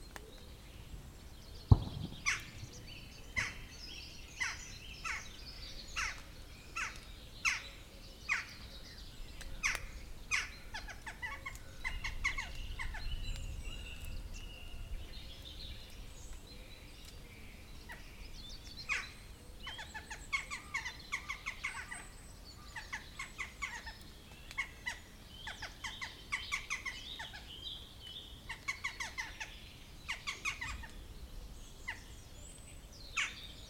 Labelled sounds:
Western Jackdaw (Coloeus monedula)
- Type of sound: call, flight call
- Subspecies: spermologus
- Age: adult
- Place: Ryedale District, (near Helperthorpe), North Yorkshire, England, United Kingdom
- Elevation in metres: 90
- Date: 2020-02-20 07:26
- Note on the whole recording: Jackdaw call ... Rode lavaliers to LS 14 ... not filtered ... background noise ... rain ... lav mics clipped to twigs ... taken from extended recording